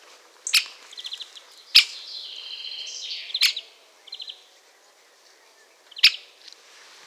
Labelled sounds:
Great Spotted Woodpecker (Dendrocopos major)
- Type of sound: call
- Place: La Chaux-du-Dombief, Jura, Bourgogne-Franche-Comté, France
- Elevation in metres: 1000
- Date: 2021-04-17 07:30